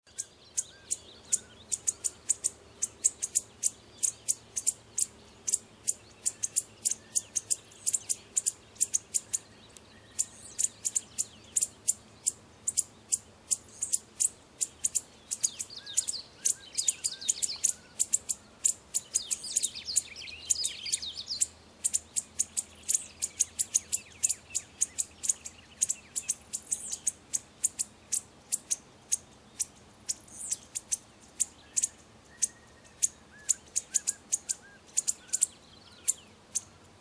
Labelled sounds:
Shrike-like Tanager (Neothraupis fasciata)
- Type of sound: call
- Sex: female, male
- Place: Santa Bárbara Ecological Station, São Paulo, Brazil
- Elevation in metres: 650
- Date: 2013-10-22 08:23
- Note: ID certainty 100%. Vegetation type: open Cerrado